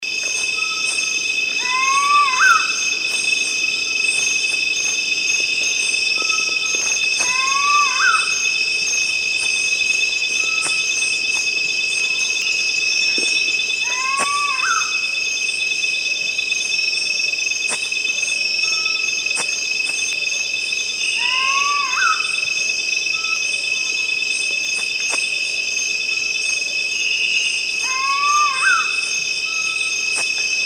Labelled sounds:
Gould's Frogmouth (Batrachostomus stellatus)
- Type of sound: song
- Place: Jelebu District (near Simpang Pertang), Negeri Sembilan, Malaysia
- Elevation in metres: 130
- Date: 1986-02-06 03:30